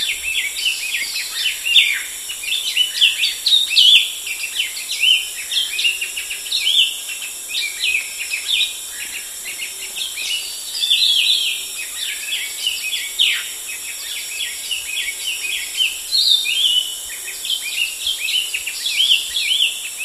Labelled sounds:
Puff-backed Bulbul (Euptilotus eutilotus)
- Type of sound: call, song
- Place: Taman Negara, Pahang, Malaysia
- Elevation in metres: 100
- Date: 2014-07-30 16:00